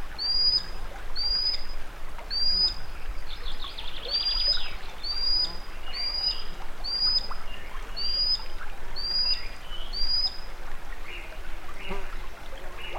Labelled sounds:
Common Sandpiper (Actitis hypoleucos)
- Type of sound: alarm call